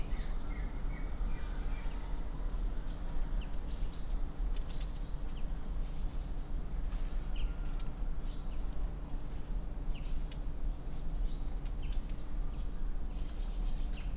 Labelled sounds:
Long-tailed Tit (Aegithalos caudatus)
- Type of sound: call
- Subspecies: rosaceus
- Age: adult
- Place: Ryedale District, (near Helperthorpe), North Yorkshire, England, United Kingdom
- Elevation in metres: 80
- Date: 2019-12-29 08:10
- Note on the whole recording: Long-tailed tit call ... SASS ... not filtered ... background noise ... taken from extended recording